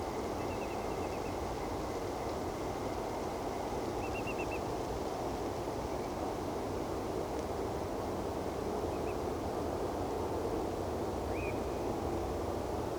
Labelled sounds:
Eurasian Whimbrel (Numenius phaeopus)
- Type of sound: nocturnal flight call
- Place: Forêt de Sénart (near Montgeron), Essonne, Île-de-France, France
- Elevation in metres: 90
- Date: 2021-05-11 23:45